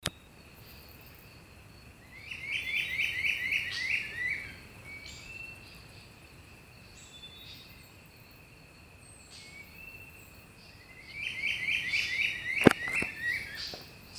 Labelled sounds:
Red-billed Scythebill (Campylorhamphus trochilirostris)
- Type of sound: song
- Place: P.N. Guaramacal, Boconó, Trujillo, Venezuela
- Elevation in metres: 2000
- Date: 2019-05-05 18:49
- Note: Ubicada en la vegetación de difícil acceso y a orilla de la carretera, no se dejo ver a pesar de colocarle su propia grabación, a la cual respondió de una manera activa y cambiándose de lugar entre la misma vegetación sin dejarse ver